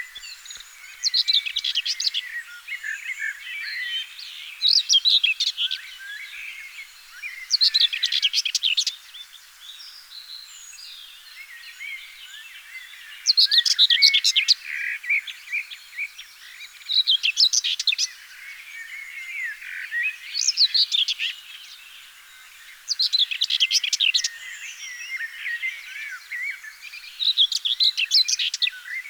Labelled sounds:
Common Whitethroat (Curruca communis)
- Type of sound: song
- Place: Welwyn Hatfield (near Hatfield), Hertfordshire, England, United Kingdom
- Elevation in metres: 80
- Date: 2023-06-04 06:57